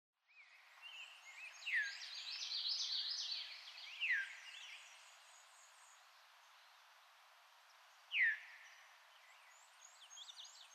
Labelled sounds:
Veery (Catharus fuscescens)
- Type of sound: call, song
- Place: Sax-Zim Bog, St. Louis Co., Minnesota, United States
- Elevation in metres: 400
- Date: 2011-05-28 09:21
- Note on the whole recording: a distant bird sang twice at end